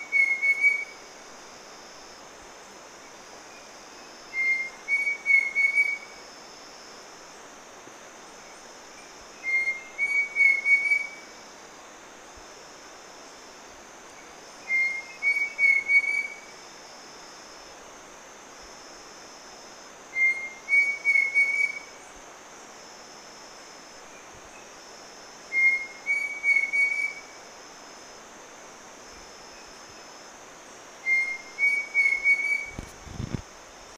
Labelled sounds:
Pavonine Cuckoo (Dromococcyx pavoninus)
- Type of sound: song